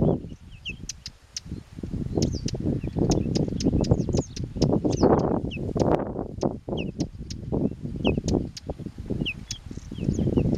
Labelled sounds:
Whinchat (Saxicola rubetra)
- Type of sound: song